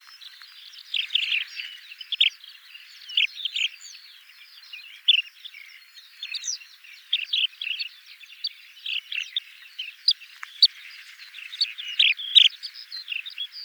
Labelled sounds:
Curlew Sandpiper (Calidris ferruginea)
- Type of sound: alarm call, flight call
- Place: Comuna Mihai Viteazu, Județul Constanța, Romania
- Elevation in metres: 0
- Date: 2014-05-06 14:00